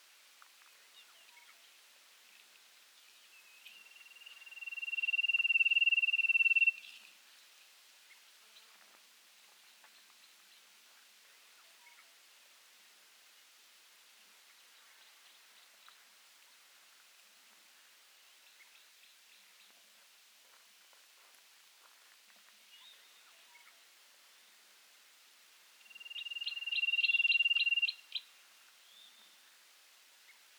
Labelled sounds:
Trilling Cisticola (Cisticola woosnami)
- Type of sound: song